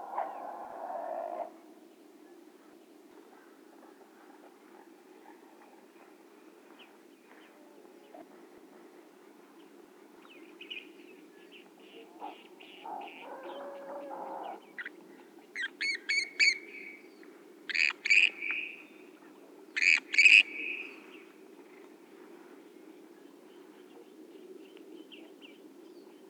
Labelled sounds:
Western Grebe (Aechmophorus occidentalis)
- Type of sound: song